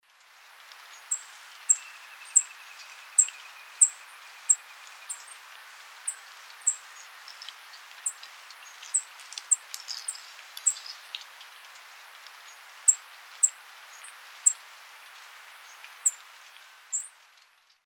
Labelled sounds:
Yellow-breasted Brushfinch (Atlapetes latinuchus)
- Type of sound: alarm call
- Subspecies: spodionotus
- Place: Pichincha: Yanacocha, Volcán Pichincha, Ecuador
- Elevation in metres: 3500
- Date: 1998-05-27